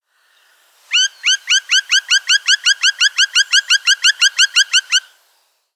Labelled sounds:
Black Woodpecker (Dryocopus martius)
- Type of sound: song
- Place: Tromsdalen, Verdal, Nord-Trøndelag, Norway
- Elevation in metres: 260
- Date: 2016-02-09 13:00